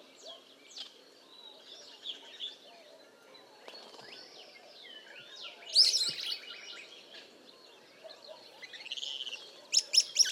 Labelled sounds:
Sulphur-bellied Flycatcher (Myiodynastes luteiventris)